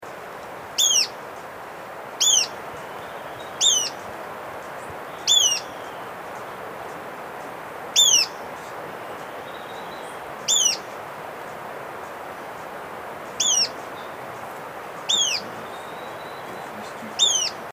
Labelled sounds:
White-chinned Thistletail (Asthenes fuliginosa)
- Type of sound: call
- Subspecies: fuliginosa
- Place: Chingaza NP, Colombia
- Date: 2010-04-05